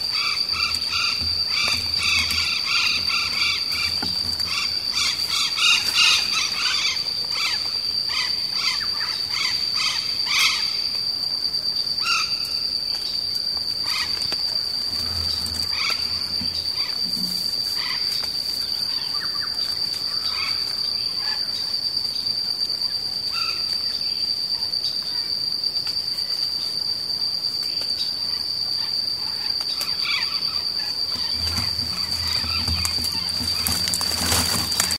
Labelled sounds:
Golden Parakeet (Guaruba guarouba)
- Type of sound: song